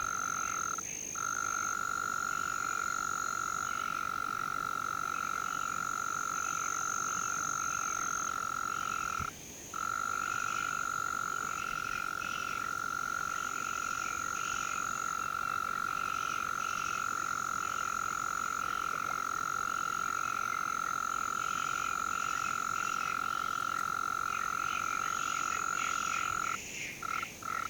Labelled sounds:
European mole cricket (Gryllotalpa gryllotalpa)
- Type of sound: calling song